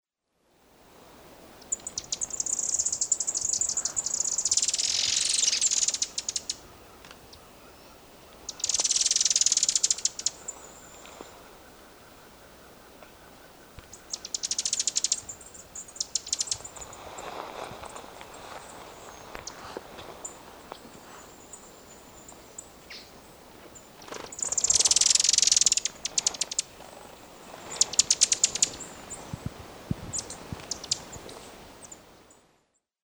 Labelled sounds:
Superciliaried Hemispingus (Thlypopsis superciliaris)
- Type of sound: call, duet
- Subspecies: nigrifrons
- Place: Pichincha: Yanacocha, Volcán Pichincha, Ecuador
- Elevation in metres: 3500
- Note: Moore et al. 2013: Bird Sounds of Ecuador DVD Group 5 or more